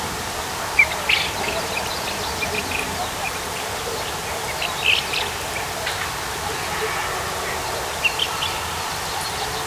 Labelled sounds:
Japanese Quail (Coturnix japonica)
- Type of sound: flight call, nocturnal flight call
- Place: Kabansky District, Buryatiya Republits, Russian Federation
- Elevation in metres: 460
- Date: 2019-06-22 05:00